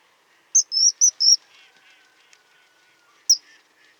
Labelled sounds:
Common Kingfisher (Alcedo atthis)
- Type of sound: flight call
- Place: Marck, Pas-de-Calais, Hauts-de-France, France
- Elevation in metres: 0
- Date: 2020-10-03 14:00